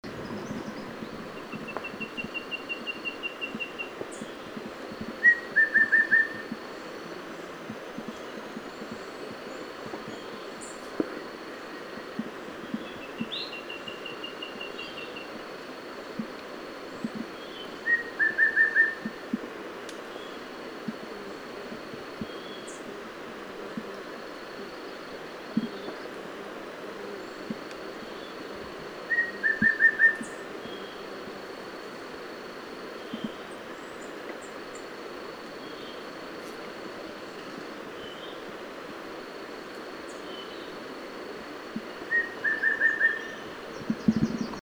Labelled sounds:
Bay Antpitta (Grallaria capitalis)
- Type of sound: song
- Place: Cueva Blanca, PN Yanachaga-Chemillen, Pasco, Peru
- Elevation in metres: 1600
- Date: 2010-08-17 10:16